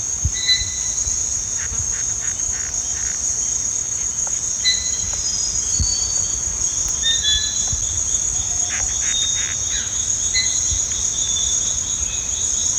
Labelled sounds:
Black-headed Parrot (Pionites melanocephalus)
- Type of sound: duet